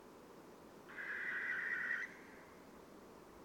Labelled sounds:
Western Barn Owl (Tyto alba)
- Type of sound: call
- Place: La Hague, Manche, Normandie, France
- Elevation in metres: 80
- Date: 2021-10-23 03:00